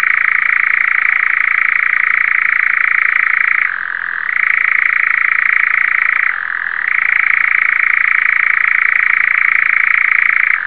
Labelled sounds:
European Nightjar (Caprimulgus europaeus)
- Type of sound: song